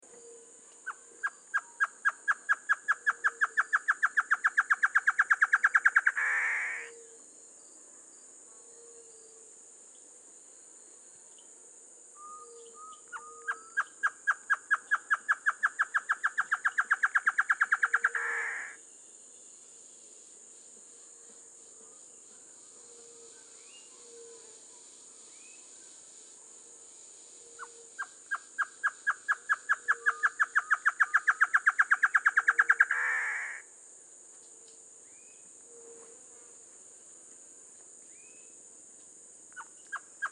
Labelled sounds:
Great Antshrike (Taraba major)
- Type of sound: song
- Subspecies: major
- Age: adult
- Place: Puerto Ballivian, Trinidad, Bolivia
- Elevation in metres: 150
- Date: 2021-11-10 18:07
- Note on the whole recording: singing from 4 m up on top of secondary shrubbery in disturbed varzea